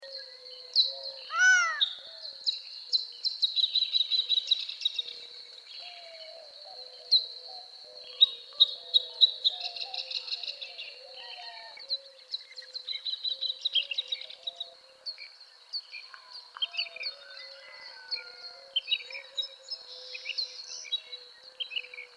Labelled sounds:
Gambel's Quail (Callipepla gambelii)
- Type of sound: call
- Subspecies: gambelii
- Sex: male
- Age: adult
- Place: Zona de Restauración Laguna Grande, Baja California, Mexico
- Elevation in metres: 10
- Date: 2021-05-15 05:22
- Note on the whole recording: not seen; advertising calls from multiple individuals; interval altered at 1:09